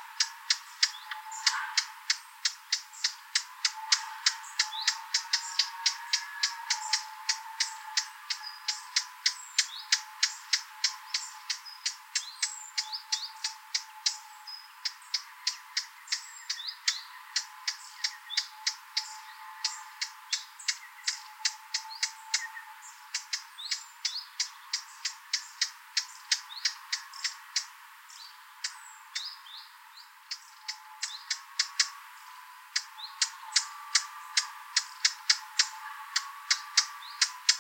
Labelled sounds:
Eurasian Wren (Troglodytes troglodytes)